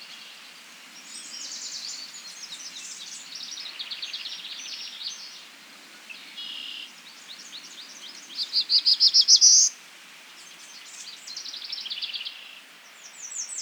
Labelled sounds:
Black-throated Blue Warbler (Setophaga caerulescens)